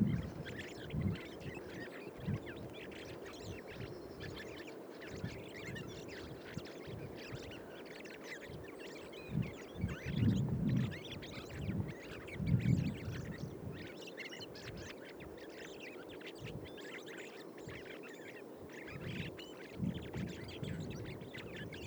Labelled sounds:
Fieldfare (Turdus pilaris)